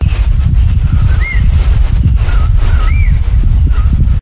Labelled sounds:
Black Eagle (Ictinaetus malaiensis)
- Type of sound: flight call
- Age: adult
- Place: Palindanuwara (near Baduraliya), Kalutara, Western Province, Sri Lanka
- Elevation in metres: 20
- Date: 2020-04-06 13:30